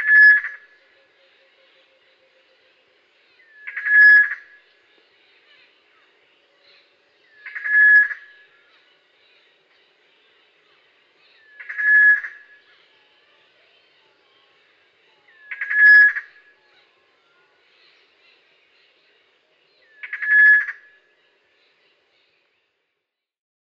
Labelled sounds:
Swamp Boubou (Laniarius bicolor)
- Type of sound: song